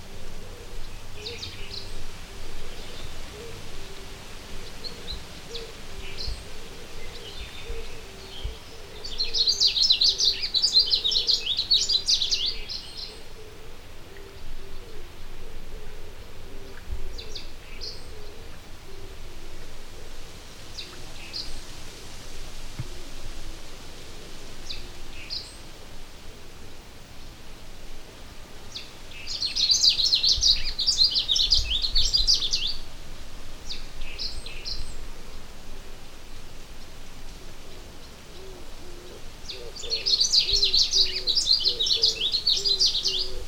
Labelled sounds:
Long-tailed Rosefinch (Carpodacus sibiricus)